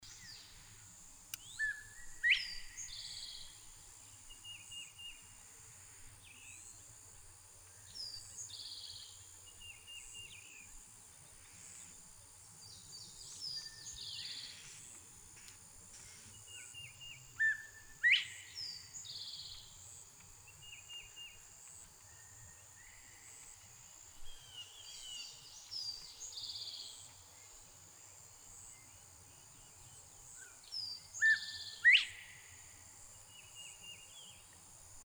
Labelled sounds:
Northern Bobwhite (Colinus virginianus)
- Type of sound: call
- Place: McRae, Telfair County, Georgia, United States
- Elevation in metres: 100
- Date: 2013-06-06 07:06
- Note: Observer: Ken Blankenship (B1362). Recorder: Rebecca Byrd. North American BBS Route for U.S.G.S.; Patuxent Wildlife Research Center and the Georgia Dept. of Natural Resources. Air temperature 72 degrees F. Wind Code 0 (smoke rises vertically) ; Sky Code 2 (cloudy [broken] or overcast)